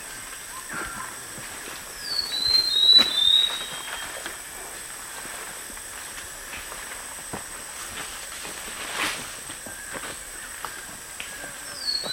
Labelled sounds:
Rufous-backed Fantail (Rhipidura rufidorsa)
- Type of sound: song
- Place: Nimbokrang, Papua, Indonesia
- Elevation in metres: 70
- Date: 2019-08-23 16:30